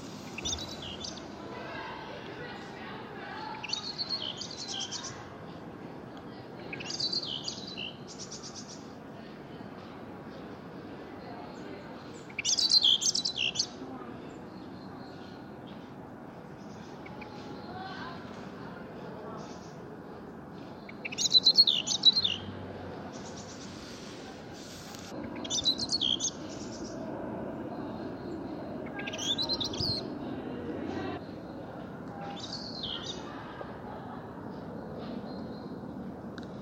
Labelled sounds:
Common Blackbird (Turdus merula)